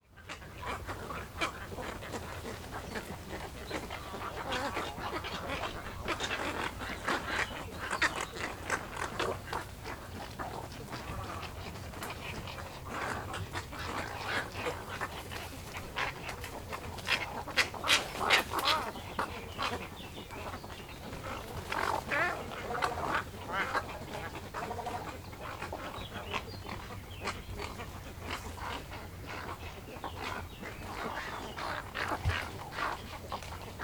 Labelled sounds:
Western Cattle Egret (Bubulcus ibis)
- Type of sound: alarm call, call, calls on nest
- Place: Capodimonte, Province of Viterbo, Lazio, Italy
- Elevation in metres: 320
- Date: 2023-05-06 11:00